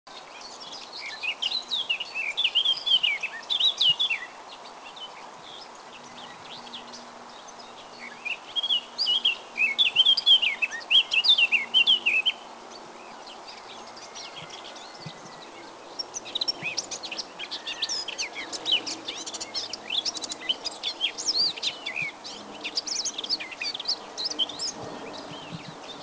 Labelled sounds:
Eurasian Blackcap (Sylvia atricapilla)
- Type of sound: song
- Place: Viersel, Antwerp, Flanders, Belgium
- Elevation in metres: 10
- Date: 2010-05-15 08:00